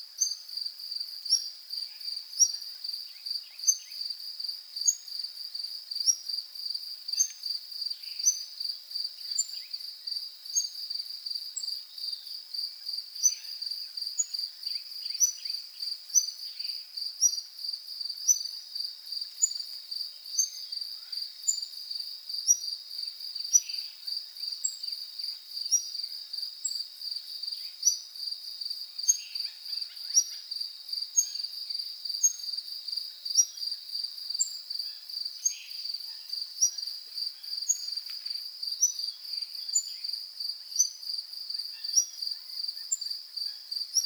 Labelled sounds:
Blue-throated Mountaingem (Lampornis clemenciae)
- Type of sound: song